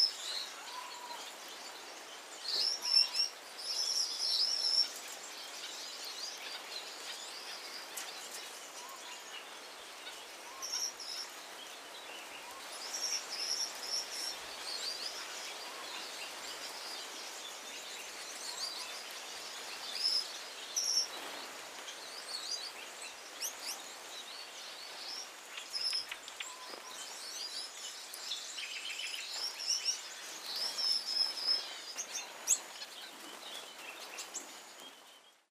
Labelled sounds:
Gouldian Finch (Chloebia gouldiae)
- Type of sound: call